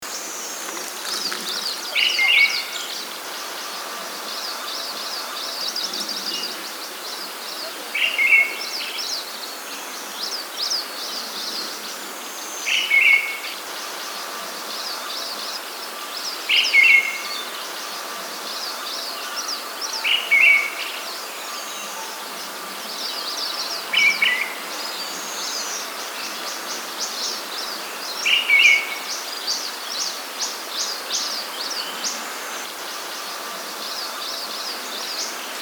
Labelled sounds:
Grey-sided Thrush (Turdus feae)
- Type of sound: song
- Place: Lingangshan, Beijing, Beijing Shi, China
- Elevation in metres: 1700
- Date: 2016-05-22 08:02